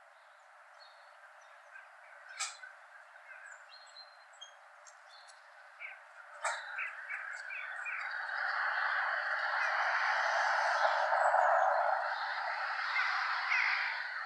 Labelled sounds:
Carrion Crow (Corvus corone)
- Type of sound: call